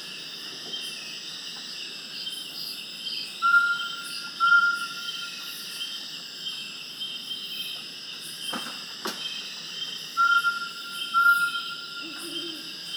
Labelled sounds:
Mountain Scops Owl (Otus spilocephalus)
- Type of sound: song